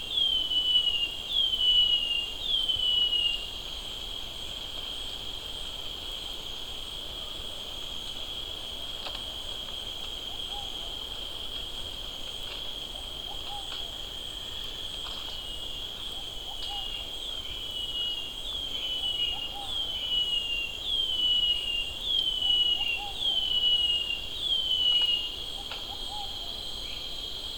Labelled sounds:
Brown-headed Greenlet (Hylophilus brunneiceps)
- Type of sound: song